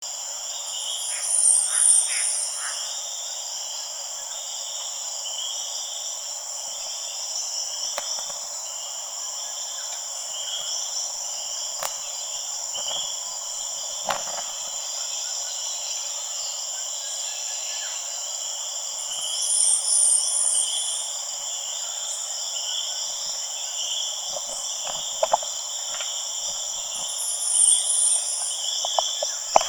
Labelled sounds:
Pectoral Sparrow (Arremon taciturnus)
- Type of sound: song
- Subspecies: taciturnus
- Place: Cujubim, Rondônia, Brazil
- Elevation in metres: 110
- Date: 2014-11-05 07:00